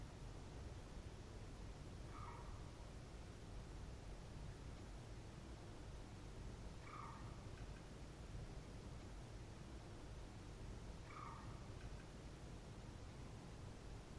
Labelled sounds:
Common Moorhen (Gallinula chloropus)
- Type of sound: nocturnal flight call
- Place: Region Hannover (near Uetze), Niedersachsen, Germany
- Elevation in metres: 60
- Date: 2021-05-07 02:00
- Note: NocMig recording. Three calls on the audio put together. Recorded within 1,5 hours